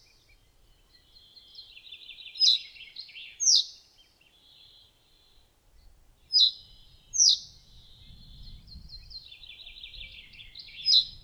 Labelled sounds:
Common Reed Bunting (Emberiza schoeniclus)
- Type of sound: song